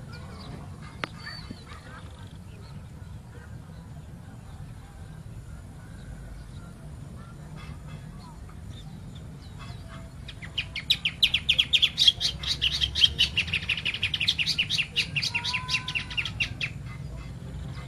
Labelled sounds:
Band-tailed Hornero (Furnarius figulus)
- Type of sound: song/dueto